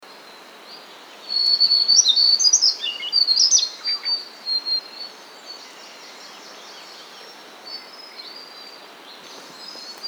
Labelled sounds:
Himalayan Shortwing (Brachypteryx cruralis)
- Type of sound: song
- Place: Longcanggou, Yingjing, Sichuan, China
- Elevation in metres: 2300
- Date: 2013-05-26 09:00